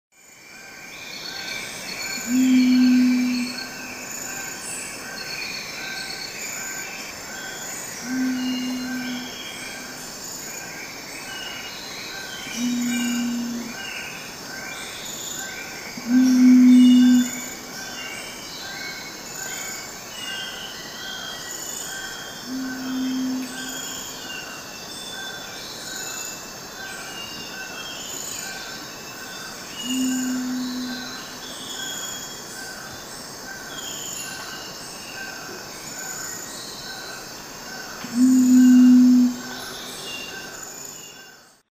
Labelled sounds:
Long-wattled Umbrellabird (Cephalopterus penduliger)
- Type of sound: songs at lek
- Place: Esmeraldas: Corriente Grande, Estero Sabalito, Río Chimbagal, Ecuador
- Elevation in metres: 100
- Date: 2001-04-23
- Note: Moore et al. 2013: Bird Sounds of Ecuador DVD 2 males at dawn